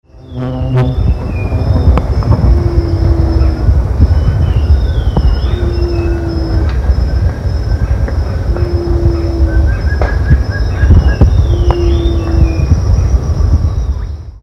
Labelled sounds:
Ruddy Quail-Dove (Geotrygon montana)
- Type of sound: song
- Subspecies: montana
- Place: Morona-Santiago: e-slope Cord. de Cutucú: Uuntsuants, Ecuador
- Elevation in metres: 1000
- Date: 2002-01-28 7:30